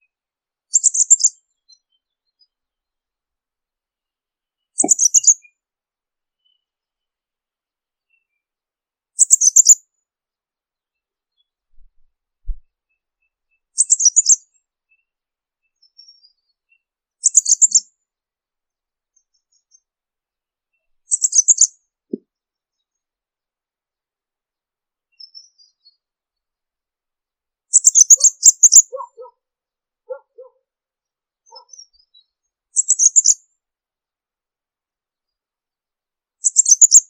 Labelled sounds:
Crimson Sunbird (Aethopyga siparaja)
- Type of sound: song
- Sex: male
- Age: adult
- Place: Rudraprayag (near Agastmuni), Garhwal Division, Uttarakhand, India
- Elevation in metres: 900
- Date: 2023-03-24 10:00